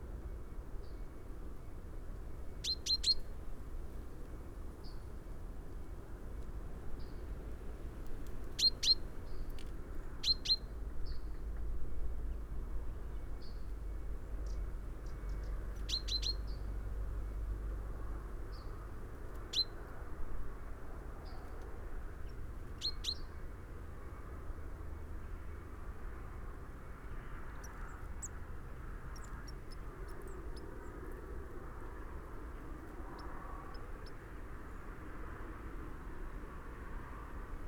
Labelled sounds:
Great Tit (Parus major)
- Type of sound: call
- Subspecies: newtoni
- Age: adult
- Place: Ryedale District (near Helperthorpe), North Yorkshire, England, United Kingdom
- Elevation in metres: 80
- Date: 2020-01-27 08:11
- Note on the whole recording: Great tit call ... parabolic ... not filtered ... background noise ... pair of birds foraging